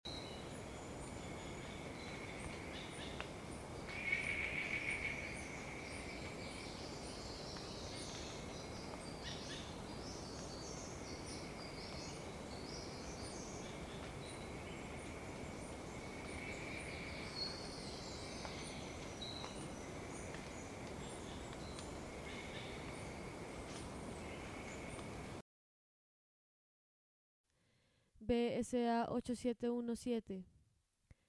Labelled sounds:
Southern Mountain Cacique (Cacicus chrysonotus)
- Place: Vereda Carrizal, Sisavita, Colombia
- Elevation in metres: 2400
- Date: 2002-03-22